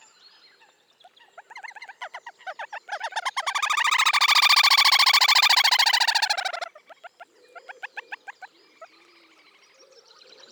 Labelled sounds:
Little Grebe (Tachybaptus ruficollis)
- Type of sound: call, duet
- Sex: female, male
- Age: adult
- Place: Great Britain (near Capheaton), Northumberland, England, United Kingdom
- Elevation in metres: 190
- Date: 2010-04-25 05:30
- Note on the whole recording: trill duet of adult pair, very close. mic 20 cm from birds above copulation platform. un-edited sequence